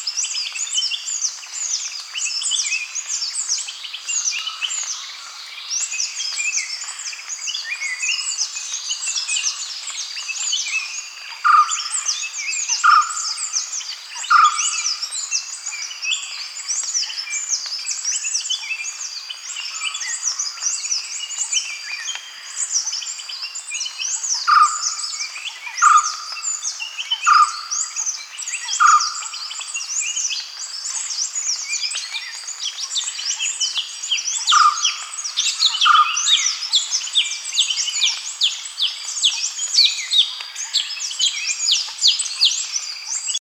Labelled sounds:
White-cheeked Barbet (Psilopogon viridis)
- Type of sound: song